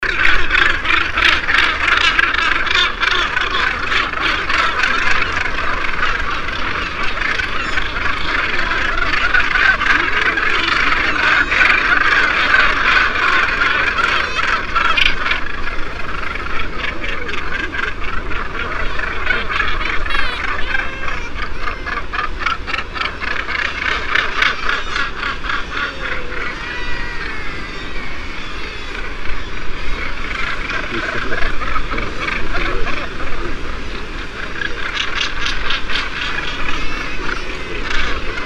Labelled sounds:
Northern Gannet (Morus bassanus)
- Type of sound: call, flight call
- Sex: female, male
- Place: Bempton, East Riding of Yorkshire, England, United Kingdom
- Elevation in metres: 40
- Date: 2009-04-13 11:38
- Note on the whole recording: Gannet colony soundscape ... parabolic